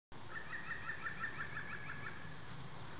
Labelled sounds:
European Green Woodpecker (Picus viridis)
- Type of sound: song
- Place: Kitzingen (near Volkach), Lower Franconia, Bavaria, Germany
- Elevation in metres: 240
- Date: 2022-04-03 17:00